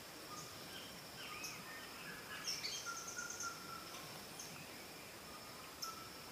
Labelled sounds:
Guira Tanager (Hemithraupis guira)
- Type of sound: song
- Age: adult
- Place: Parque Estadual da Serra Dourada, Mossâmedes, Goiás, Brazil
- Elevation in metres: 950
- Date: 2023-12-23 7:42
- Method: in the hand